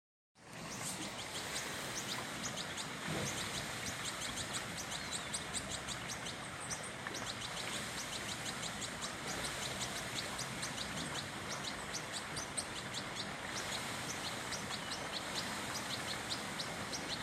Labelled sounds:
European Goldfinch (Carduelis carduelis)
- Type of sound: begging call
- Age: juvenile
- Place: Observatorielunden (near Stockholm), Stockholm Municipality, Stockholms län, Sweden
- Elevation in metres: 40
- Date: 2020-09-06 08:00
- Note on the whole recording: Recording not modified.Water heard from an artificial small waterfall in the park,just below the bird/birds